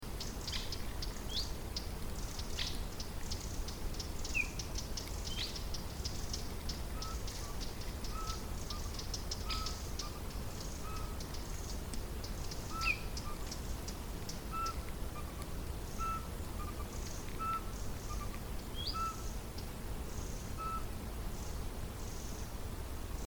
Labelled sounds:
Eurasian Pygmy Owl (Glaucidium passerinum)
- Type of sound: song
- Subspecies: passerinum
- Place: Haut-Jura, Gex, Ain, France
- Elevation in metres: 1300
- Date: 2009-08-01 07:45